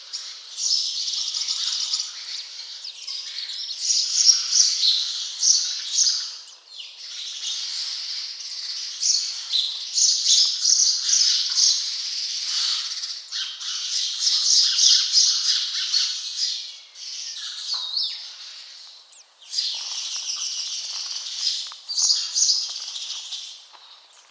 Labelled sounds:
Spanish Sparrow (Passer hispaniolensis)
- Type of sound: alarm call, call, thin call and rattle call
- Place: Aljarafe (near Isla Mayor), Sevilla, Andalucía, Spain
- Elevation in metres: 0
- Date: 2018-05-07 09:00